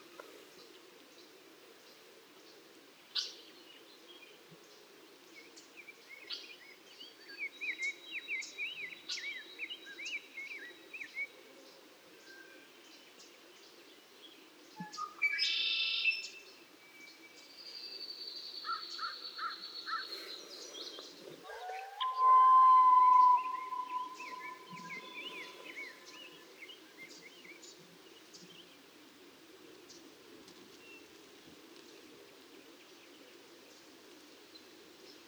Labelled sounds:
Common Loon (Gavia immer)
- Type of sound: call